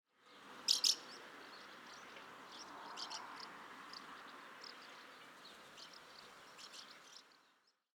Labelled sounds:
Common House Martin (Delichon urbicum)
- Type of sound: flight call
- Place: Pas de la Casa, Encamp, Andorra
- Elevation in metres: 2200
- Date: 2023-08-26 07:50
- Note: High-pass filtered. f3 + so.2 stereo (em258) + 2x vxlr pro